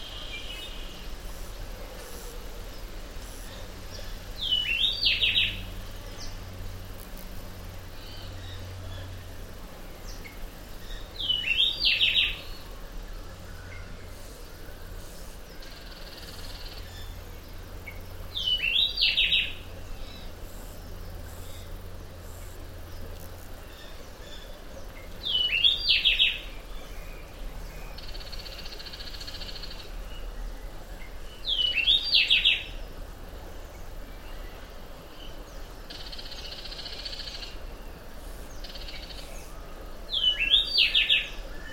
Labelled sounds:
Happy Wren (Pheugopedius felix)